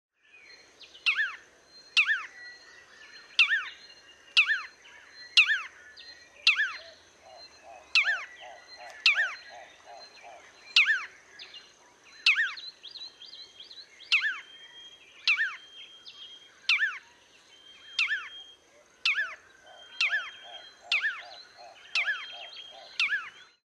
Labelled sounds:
Black-backed Puffback (Dryoscopus cubla)
- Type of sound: song
- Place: St Lucia area, Kwazulu-Natal, South Africa
- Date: 2014-11-01 17:00